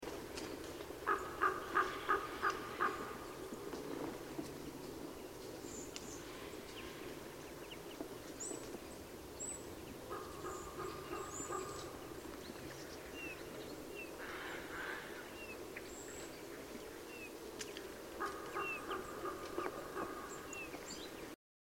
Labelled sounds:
Northern Raven (Corvus corax)
- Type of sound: call
- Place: Prémillieu, Ain, Auvergne-Rhône-Alpes, France
- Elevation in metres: 900
- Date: 2017-10-14 08:00
- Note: En vol au dessus des pâturages, assez proche du village